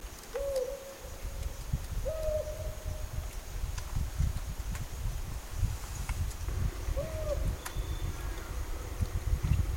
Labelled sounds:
Mottled Wood Owl (Strix ocellata)
- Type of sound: call
- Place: Tansa. Palghar, Maharashtra, India
- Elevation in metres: 194
- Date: 2019-02-10 18:43